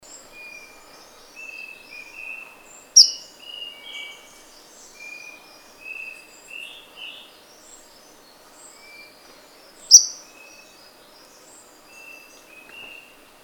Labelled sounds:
Black-headed Myzomela (Myzomela melanocephala)
- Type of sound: call
- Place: Chupukama Ridge Guadalcanal 1400m, Solomon Islands
- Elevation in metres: 1400
- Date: 2015-09-17 09:01